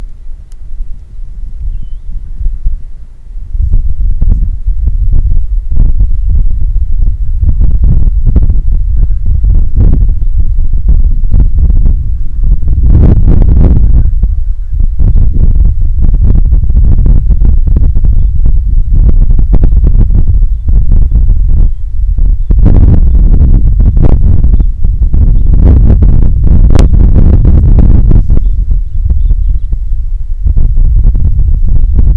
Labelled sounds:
Rosy-throated Longclaw (Macronyx ameliae)
- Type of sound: song
- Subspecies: ameliae
- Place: Maputo, Marracuene, Cidade de Maputo, Mozambique
- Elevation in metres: 0
- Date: 2016-05-15 06:30
- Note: Two recordings both with terrible wind noise but one phrase of the double note flight song is clear on this recording. See notes on next recording too